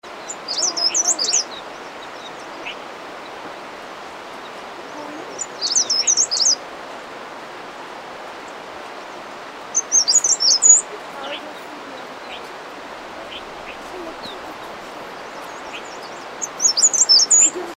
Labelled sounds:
Grey-hooded Warbler (Phylloscopus xanthoschistos)
- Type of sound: song
- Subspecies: jerdoni
- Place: Mo Chuu, Phunaka, Bhutan
- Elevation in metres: 1200
- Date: 2012-11-07 10:00